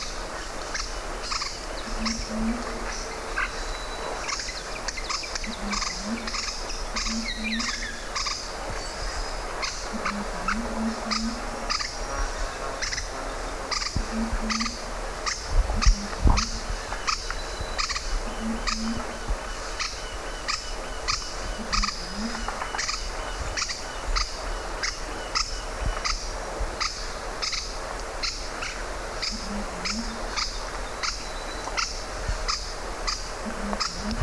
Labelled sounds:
Brown-capped Fantail (Rhipidura diluta)
- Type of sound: call